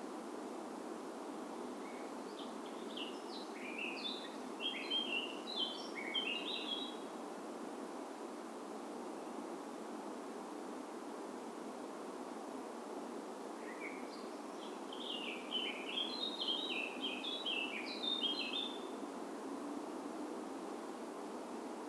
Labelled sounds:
Eurasian Blackcap (Sylvia atricapilla)
- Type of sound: song